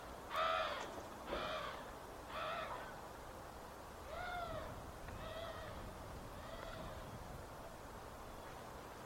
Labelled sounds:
Eurasian Collared Dove (Streptopelia decaocto)
- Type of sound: flight call
- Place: Praia Dona Ana (near Lagos), Faro, Portugal
- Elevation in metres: 0
- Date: 2022-08-22 7:30